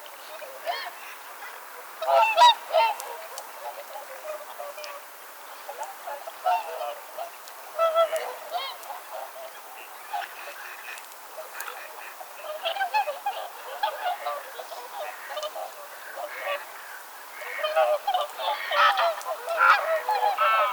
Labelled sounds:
Whooper Swan (Cygnus cygnus)